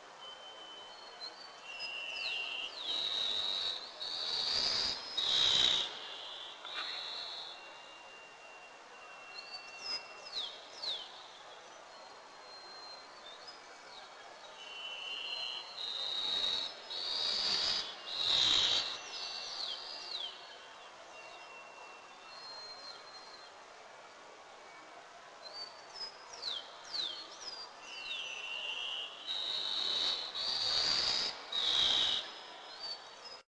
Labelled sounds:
Plain-colored Seedeater (Catamenia inornata)
- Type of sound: song
- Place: Colombia/ Tolima /Santa Isabel/La Estrella, Colombia
- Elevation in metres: 3600
- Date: 2007-05-12 11:12